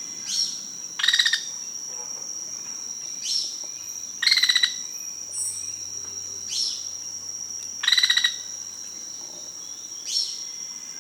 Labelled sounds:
Eye-ringed Tody-Tyrant (Hemitriccus orbitatus)
- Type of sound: song